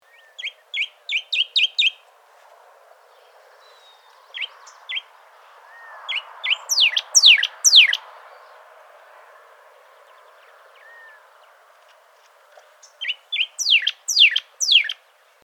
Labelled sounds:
Northern Cardinal (Cardinalis cardinalis)
- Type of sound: song
- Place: Arivaca Cienega, Pima Co., Arizona, United States
- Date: 2009-05-22 11:45